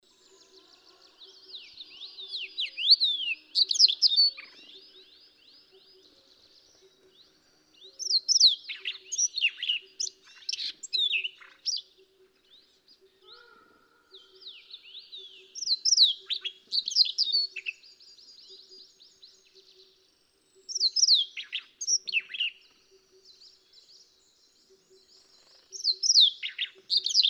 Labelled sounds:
Siberian Rubythroat (Calliope calliope)
- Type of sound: song
- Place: Terkhiin Tsagaan Nuur, Mongolia
- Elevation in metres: 2100
- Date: 2013-06-05 07:45